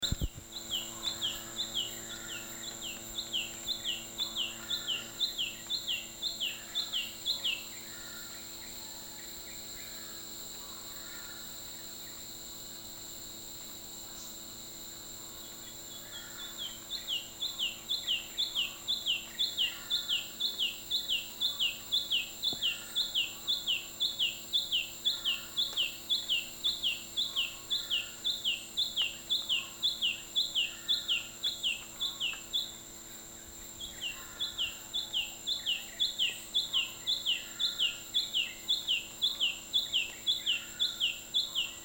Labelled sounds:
Little Spiderhunter (Arachnothera longirostra)
- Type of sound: song
- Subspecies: buettikoferi
- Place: Rainforest Discovery Center, Sepilok, Sabah, Borneo, Malaysia
- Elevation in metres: 30
- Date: 2009-10-10 10:45
- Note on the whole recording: A relatively slow version of the song